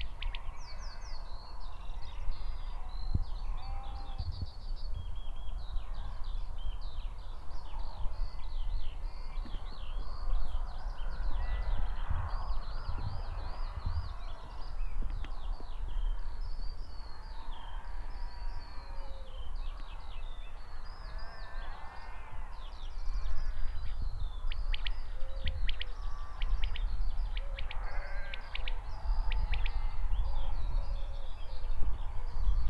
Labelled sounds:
Common Quail (Coturnix coturnix)
- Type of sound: song